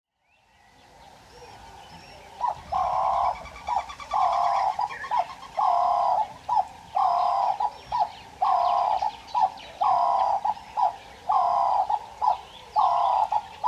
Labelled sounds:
Ring-necked Dove (Streptopelia capicola)
- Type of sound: song
- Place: Northern Tuli Game Reserve, Botswana
- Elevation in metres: 550
- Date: 2023-09-10 07:00